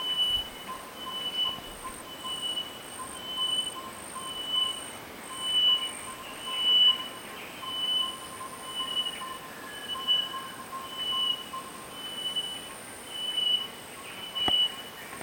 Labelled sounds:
Black-faced Rufous Warbler (Bathmocercus rufus)
- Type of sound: song
- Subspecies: vulpinus
- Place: Kakamega Forest, Kenya
- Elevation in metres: 1600
- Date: 2023-04-11 17:00